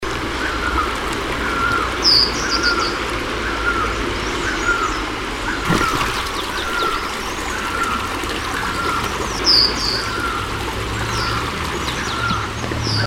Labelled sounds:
Spotted Forktail (Enicurus maculatus)
- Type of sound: flight call
- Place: Sattal, Nainital, Uttarakhand, India
- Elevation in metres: 1300
- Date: 2013-05-13 09:30
- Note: near stream